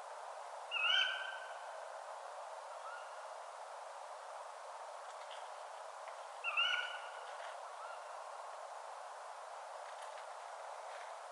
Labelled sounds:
Tawny Owl (Strix aluco)
- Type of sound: call